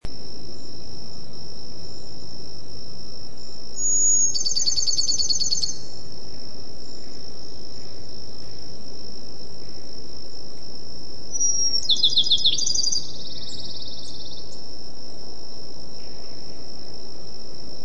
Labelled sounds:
Bachman's Sparrow (Peucaea aestivalis)
- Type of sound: song
- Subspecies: illinoensis
- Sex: male
- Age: adult
- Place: Angelina National Forest, United States
- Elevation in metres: 110
- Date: 2021-06-03 07:13
- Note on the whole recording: In longleaf pine savannah associated with RCW clusters in the Angelina NF. Recorded using Song Meter SM4 by Wildlife Acoustics. Part of a study investigating BACS phenology in Texas